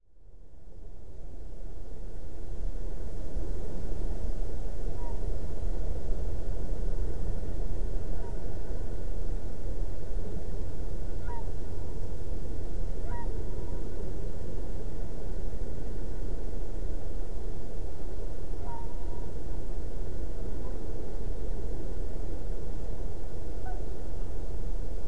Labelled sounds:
Whooper Swan (Cygnus cygnus)
- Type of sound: nocturnal flight call
- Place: Landsort, Nynäshamn Municipality, Stockholms län, Sweden
- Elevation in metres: 10
- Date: 2021-11-09 04:00
- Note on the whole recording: Whooper Swan migrating on off the Baltic Sea in the dead of night